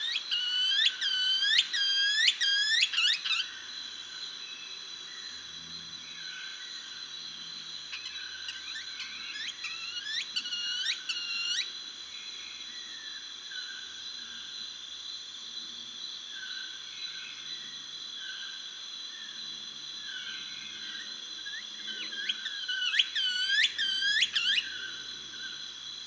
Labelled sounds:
Northern Barred Woodcreeper (Dendrocolaptes sanctithomae)
- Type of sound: song